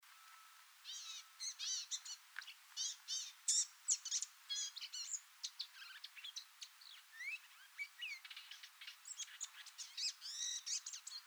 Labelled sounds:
Blue-grey Gnatcatcher (Polioptila caerulea)
- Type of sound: call, song
- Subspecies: obscura
- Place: Caduaño, Baja California Sur, Mexico
- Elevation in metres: 200
- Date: 2019-02-22 12:03
- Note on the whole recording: same bird as prior recording; singing while foraging 1-4 m up under the crown of a short mesquite tree in natural vegetation; very soft song at close range; seems to be regular vocal appropriation right from the start, e.g. of Hooded Oriole, Ash-throated Flycatcher (after 6:43), and a great House Finch after 11:00 (unless it was a real one?); no other gnatcatcher in view; male showing some alternate plumage in black brow; started scolding at end, perhaps at me, although I had been at close range in plain sight the whole time; annotation said "almost no other bird species vocalizing", noting only Ladder-backed Woodpecker and Orange-crowned Warbler, to which I added Verdin while reviewing it; recording gets better with time, especially after 4:30; interval shortened at 7:28 by 38 seconds to remove partial annotation; 2nd of two recordings